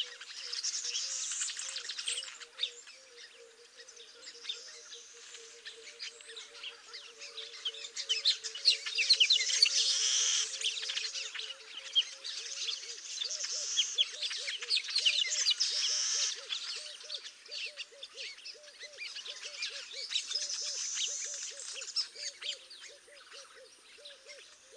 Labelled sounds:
Vieillot's Black Weaver (Ploceus nigerrimus)
- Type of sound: song